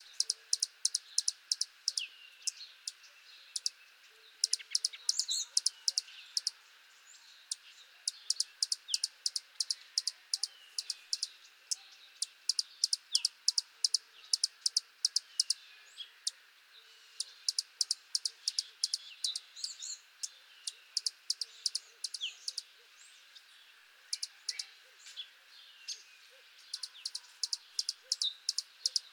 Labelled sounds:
White-eared Hummingbird (Basilinna leucotis)
- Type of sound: song
- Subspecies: leucotis
- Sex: male
- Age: adult
- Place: Magdalena Contreras (near Ciudad de México), Ciudad de México, Mexico
- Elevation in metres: 2600
- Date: 2023-02-07 07:12